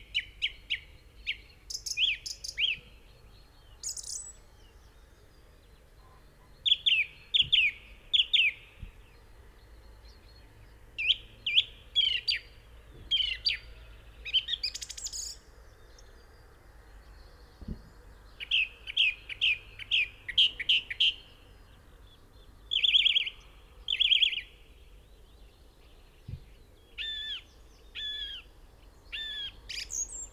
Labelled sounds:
Song Thrush (Turdus philomelos)
- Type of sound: song